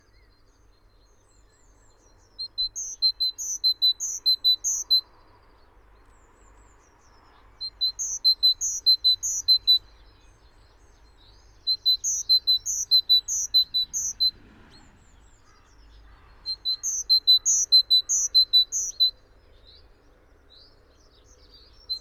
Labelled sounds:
Great Tit (Parus major)
- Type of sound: song
- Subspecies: newtoni
- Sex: male
- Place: Ryedale District, (near Helperthorpe), North Yorkshire, England, United Kingdom
- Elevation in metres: 80
- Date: 2019-04-03 06:15